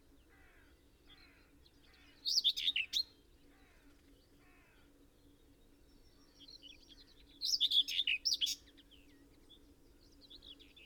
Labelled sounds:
Common Whitethroat (Curruca communis)
- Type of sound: song